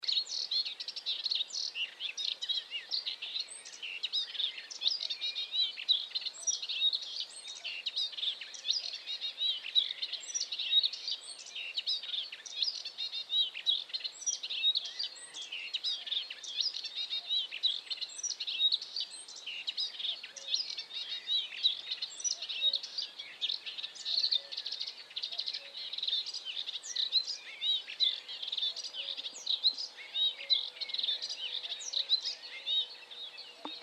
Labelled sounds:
Melodious Warbler (Hippolais polyglotta)
- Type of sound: song
- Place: Dragonja, Sečovlje, Slovenia
- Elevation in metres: 20
- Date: 2015-05-10 08:00